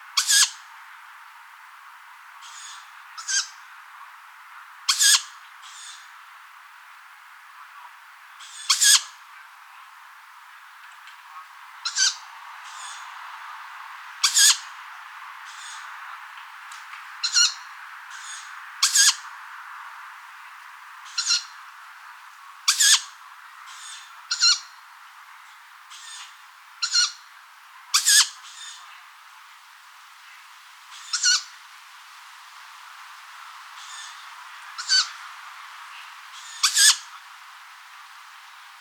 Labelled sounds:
Tawny Owl (Strix aluco)
- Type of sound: begging call
- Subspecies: aluco
- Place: Frohnau, Berlin, Germany
- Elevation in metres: 60
- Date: 2014-05-01 22:19